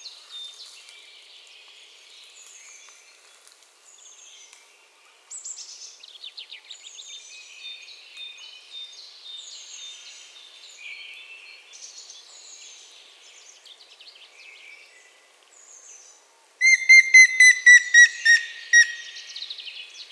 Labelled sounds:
Grey-headed Woodpecker (Picus canus)
- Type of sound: song